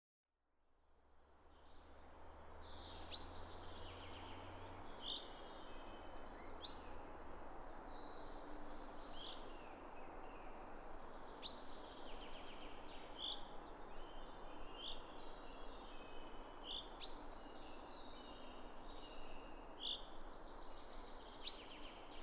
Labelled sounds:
Common Chaffinch (Fringilla coelebs)
- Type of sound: call
- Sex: male
- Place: Dojlidy Ponds, Białystok, Podlaskie Voivodeship, Poland
- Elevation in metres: 140
- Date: 2017-04-30 07:30
- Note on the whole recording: habitat: urban forest behaviour: response of a bird after playback experiment